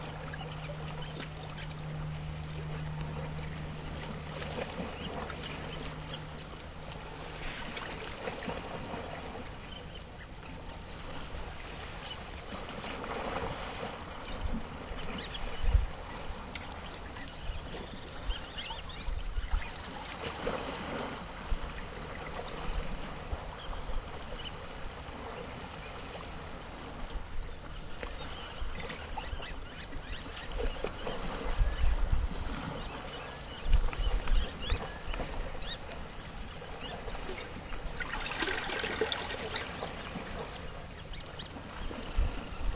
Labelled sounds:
Surfbird (Calidris virgata)
- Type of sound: call